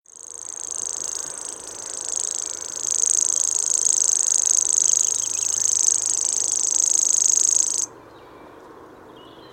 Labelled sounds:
Common Grasshopper Warbler (Locustella naevia)
- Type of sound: song
- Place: Tessenderlo, Limburg, Vlaanderen, Belgium
- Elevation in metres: 20
- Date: 2020-05-08 21:20